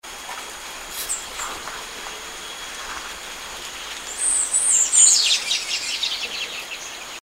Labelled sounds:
Prevost's Ground Sparrow (Melozone biarcuata)
- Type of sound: song
- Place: Los Tarrales, Guatemala
- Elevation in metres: 1200
- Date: 2013-03-07 15:30
- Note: Two birds seen after imitation of pygmy owl